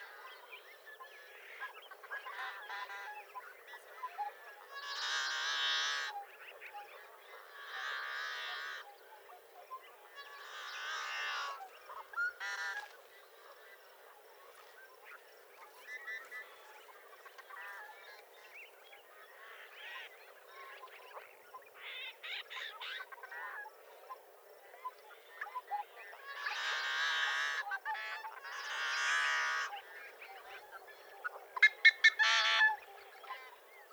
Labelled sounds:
Yellow-headed Blackbird (Xanthocephalus xanthocephalus)